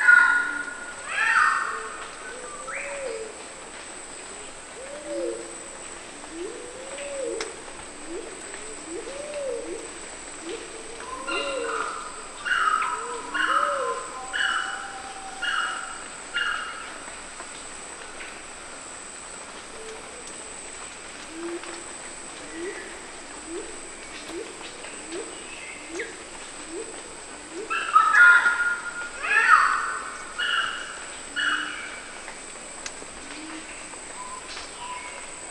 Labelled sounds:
Orange-footed Scrubfowl (Megapodius reinwardt)
- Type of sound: song